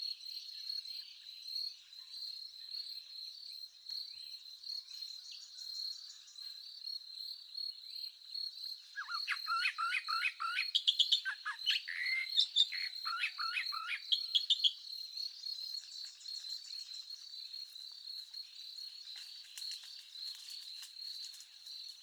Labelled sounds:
Blue Mockingbird (Melanotis caerulescens)